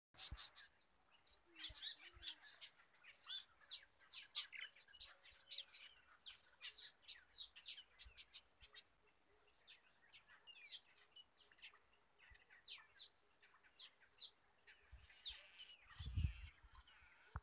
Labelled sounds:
Taveta Weaver (Ploceus castaneiceps)
- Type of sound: call, song
- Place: kwakilusu, oloitoktok, Kenya
- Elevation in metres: 1400
- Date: 2017-11-21 17:22
- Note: several males displaying near their nests